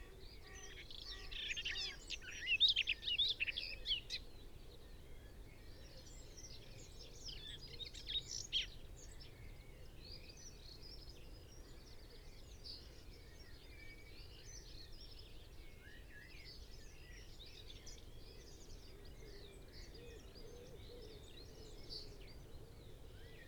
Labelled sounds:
Garden Warbler (Sylvia borin)
- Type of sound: song
- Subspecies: borin
- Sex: male
- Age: adult
- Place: Ryedale District (near West Lutton), North Yorkshire, England, United Kingdom
- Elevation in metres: 100
- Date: 2021-05-09 07:18
- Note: Garden warbler song ... dpa 4060s in parabolic to MixPre3 ... not edited ... background noise